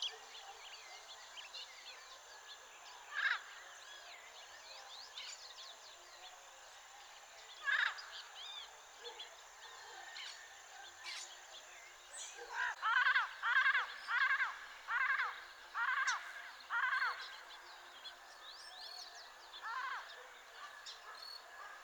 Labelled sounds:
Yellow-headed Amazon (Amazona oratrix)
- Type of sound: call